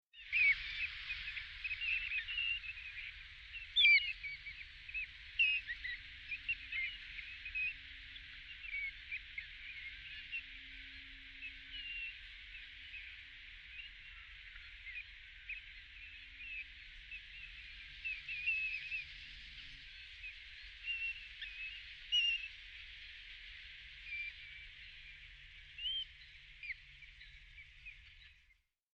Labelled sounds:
European Golden Plover (Pluvialis apricaria)
- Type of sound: call
- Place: Achterhaven Zeebrugge, West-Vlaanderen, Belgium
- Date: 2007-02-03 11:55
- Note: Flock flying around